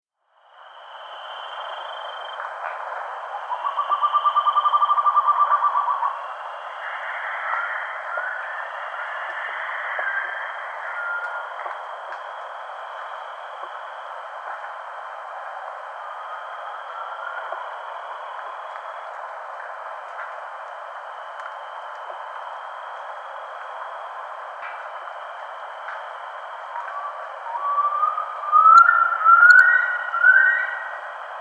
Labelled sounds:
Santa Marta Screech Owl (Megascops gilesi)
- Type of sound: Song
- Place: RNA El Dorado, Sierra de Santa Marta, Magdalena, Colombia
- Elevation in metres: 1850
- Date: 1994-01-05 05:15
- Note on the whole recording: This is a 'historical' recording of a Megascops observed together with Paul Coopmans. This is the same presumed new taxon (possibly meriting full species status) recently brought under the attention as 'Santa Marta Screech Owl'